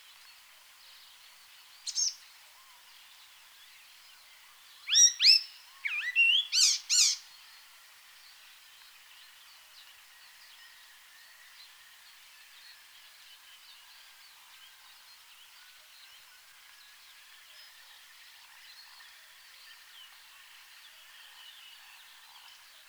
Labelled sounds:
Icterine Warbler (Hippolais icterina)
- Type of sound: song